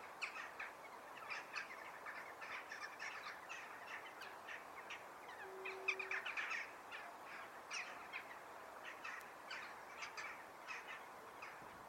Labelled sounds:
Western Jackdaw (Coloeus monedula)